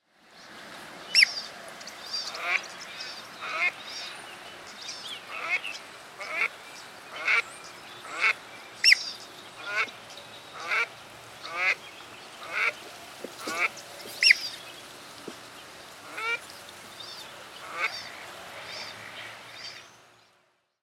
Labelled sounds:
Grey Teal (Anas gracilis)
- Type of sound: call, song
- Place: Bowral, New South Wales, Australia
- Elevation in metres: 700
- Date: 2015-10-09 11:00